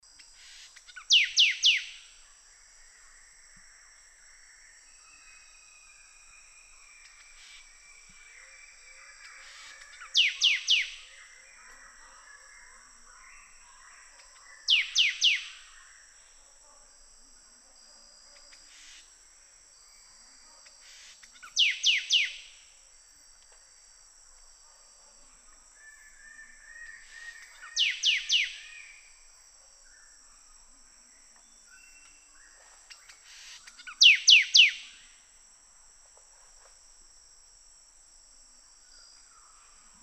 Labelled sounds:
Sooty Thicket Fantail (Rhipidura threnothorax)
- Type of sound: song
- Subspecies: threnothorax
- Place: Nimbokrang, Papua, New Guinea, Indonesia
- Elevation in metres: 150
- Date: 2009-07-08 08:00